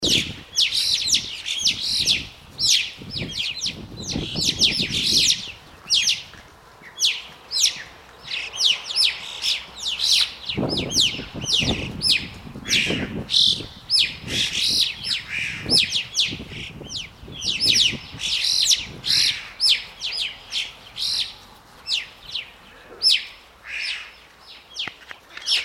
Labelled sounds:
Alpine Chough (Pyrrhocorax graculus)
- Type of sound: flight call
- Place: Kranjska Gora, Jesenice, Slovenia
- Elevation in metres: 800
- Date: 2016-01-23 11:00